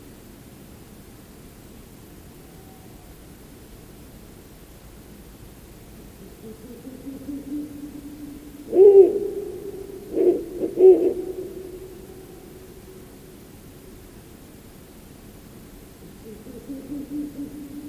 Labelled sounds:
Ural Owl (Strix uralensis)
- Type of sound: song